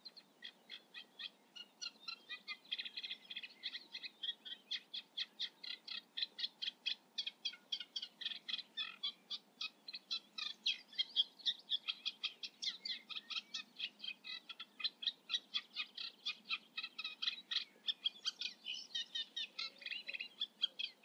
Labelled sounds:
Eurasian Reed Warbler (Acrocephalus scirpaceus)
- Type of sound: song